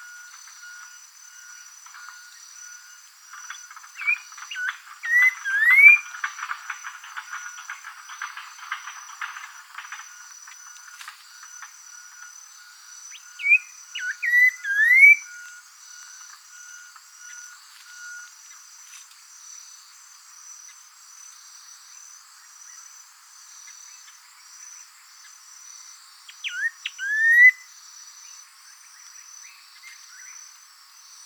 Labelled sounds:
Tanzanian Illadopsis (Illadopsis distans)